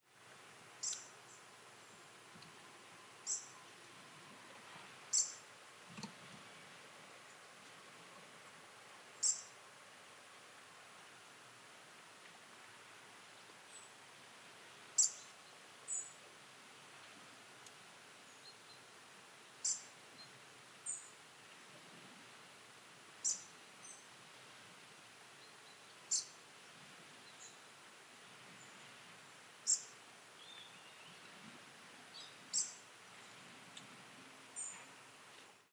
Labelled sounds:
European Robin (Erithacus rubecula)
- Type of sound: call
- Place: Res. Capo Gallo, Palermo, Sicily, Italy
- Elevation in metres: 30
- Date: 2022-10-26 16:30